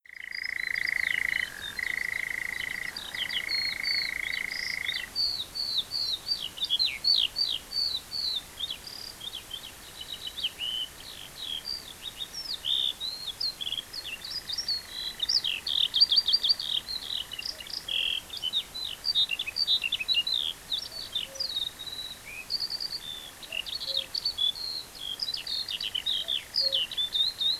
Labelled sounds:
Eurasian Skylark (Alauda arvensis)
- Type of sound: song
- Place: Thursley Common NNR, United Kingdom
- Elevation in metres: 60
- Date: 2018-05-26 04:00
- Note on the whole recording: Recorded on Wildlife Acoustics SM2